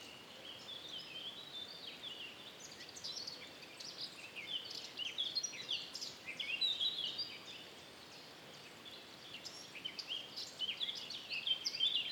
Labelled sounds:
Eurasian Blackcap (Sylvia atricapilla)
- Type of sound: song